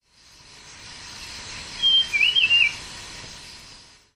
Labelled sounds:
Dusky Fulvetta (Schoeniparus brunneus)
- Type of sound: song
- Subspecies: brunneus
- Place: Dasyeushan Forest Reserve, Taiwan
- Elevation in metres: 800
- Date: 2010-06-09 15:00